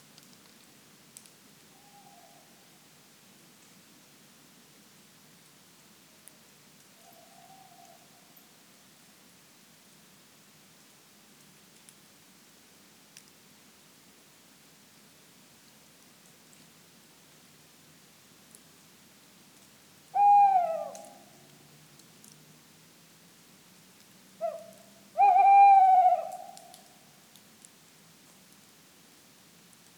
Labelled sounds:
Tawny Owl (Strix aluco)
- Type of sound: song